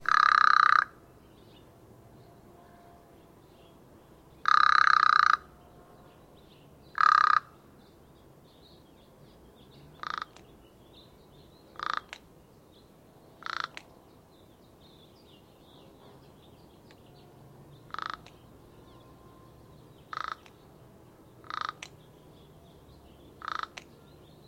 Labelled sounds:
Northern Raven (Corvus corax)
- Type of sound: call
- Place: Castaic Lagoon park, Los Angeles County, California, United States
- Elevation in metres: 360
- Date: 2016-03-12 11:39
- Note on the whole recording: Recorded at a distance of about 8 meters while the bird was perched in a pine. Equipment: Sony PCM-M10 recorder, Sennheiser ME62 microphone, and a Telinga 22 inch parabola. Modifications: cropped